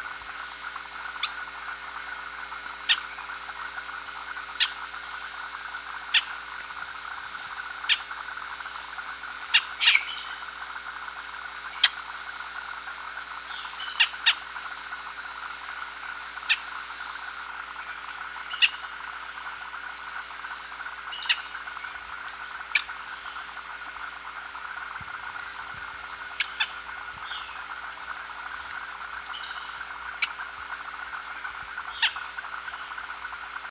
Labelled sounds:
Pinto's Spinetail (Synallaxis infuscata)